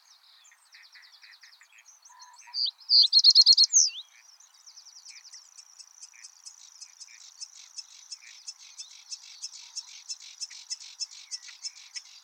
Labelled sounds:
Common Reed Bunting (Emberiza schoeniclus)
- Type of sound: song